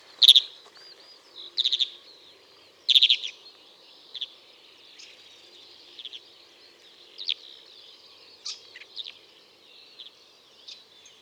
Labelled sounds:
Eurasian Skylark (Alauda arvensis)
- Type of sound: alarm call, flight call, rapidfire
- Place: Davron, Yvelines, Île-de-France, France
- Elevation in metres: 110
- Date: 2020-04-18 07:00